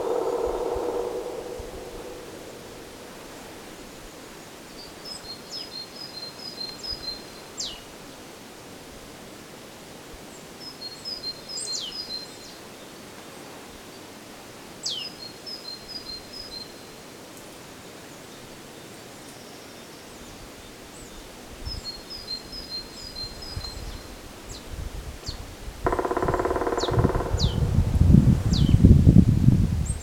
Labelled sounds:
Black Woodpecker (Dryocopus martius)